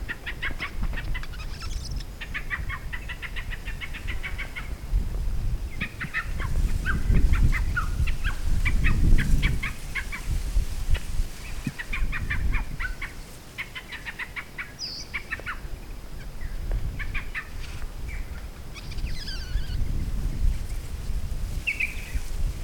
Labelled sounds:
Samoan Triller (Lalage sharpei)
- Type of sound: call